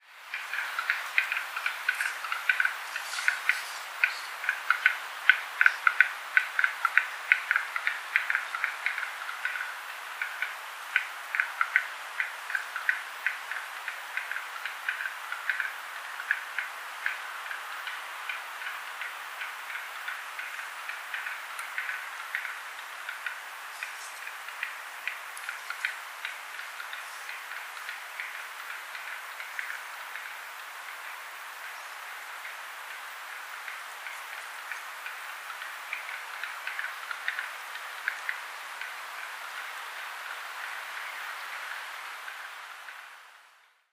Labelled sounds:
Black-billed Capercaillie (Tetrao urogalloides)
- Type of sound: call
- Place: Mongonmorit, Tov, Mongolia
- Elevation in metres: 2000
- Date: 2013-05-08 08:30